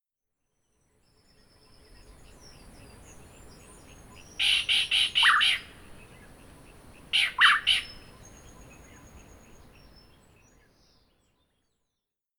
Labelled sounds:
Yellow-breasted Boubou (Laniarius atroflavus)
- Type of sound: song
- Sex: female, male
- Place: Mezam, Northwest, Cameroon
- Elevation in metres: 2100
- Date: 2017-11-26 07:00
- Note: Female initiating a duet with so-called "5n-choocks" and then leading a short duet series. The male joining duet with "low whee-oo" call type